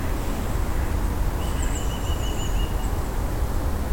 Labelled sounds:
Eurasian Nuthatch (Sitta europaea)
- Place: Antwerpen, Antwerpen, Vlaanderen, Belgium
- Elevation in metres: 10
- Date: 2020-12-14 11:00
- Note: Local park